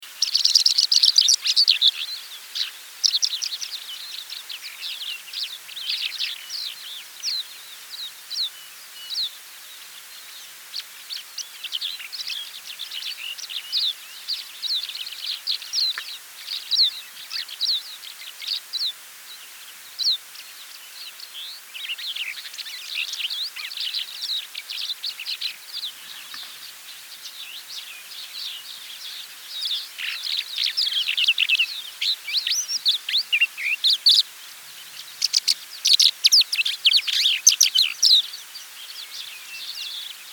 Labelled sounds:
Athi Short-toed Lark (Alaudala athensis)
- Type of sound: song
- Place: Lark Plains, nr Engikiret, Monduli, Arusha Region, Tanzania
- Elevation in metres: 1400
- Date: 2017-11-06 07:32
- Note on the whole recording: song from ground